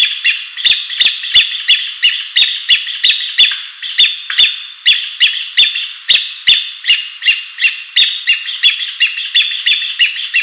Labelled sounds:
Crowned Hornbill (Lophoceros alboterminatus)
- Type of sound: call